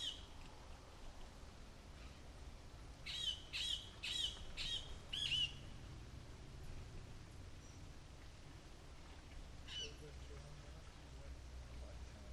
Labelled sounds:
Northern Mountain Cacique (Cacicus leucoramphus)
- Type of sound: call